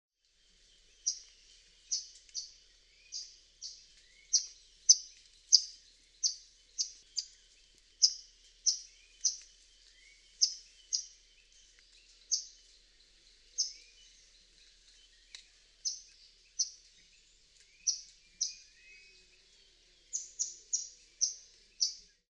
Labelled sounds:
Banded Prinia (Prinia bairdii)
- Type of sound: call
- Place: Buhoma, Bwindi Impenetrable Forest, Uganda
- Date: 2022-06-27 07:00